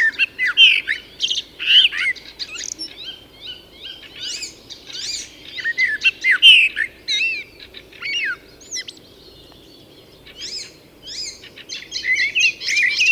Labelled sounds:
Common Blackbird (Turdus merula)